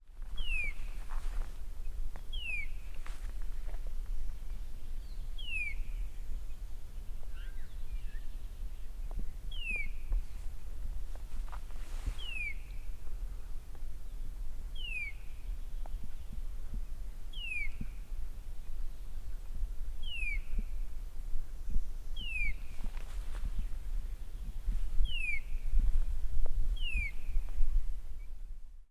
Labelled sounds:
Azores Bullfinch (Pyrrhula murina)
- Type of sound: call
- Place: Centro Ambiental do Priolo, Portugal
- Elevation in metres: 550
- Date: 2022-08-01 09:30
- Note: Calls from single bird perching exposed in native juniper / laurel / holly scrub